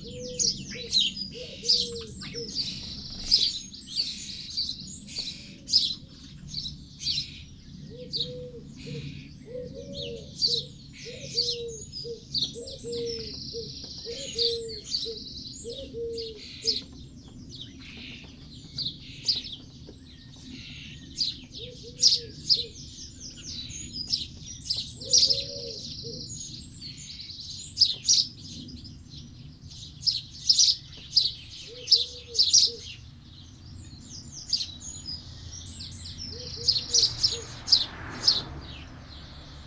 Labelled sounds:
House Sparrow (Passer domesticus)
- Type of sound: call